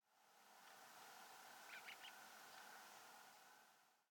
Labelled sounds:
Ring Ouzel (Turdus torquatus)
- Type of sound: nocturnal flight call
- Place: Panazol, Haute-Vienne, Nouvelle-Aquitaine, France
- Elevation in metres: 300
- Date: 2021-04-11 01:20